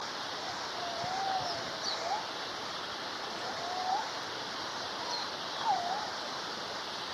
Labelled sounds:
Flores Green Pigeon (Treron floris)
- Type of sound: song
- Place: Mt Koya Koya, Lipa, Tanglapui Timur, Alor, Indonesia
- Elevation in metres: 800
- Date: 2002-05-12 09:00
- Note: ?First song of this species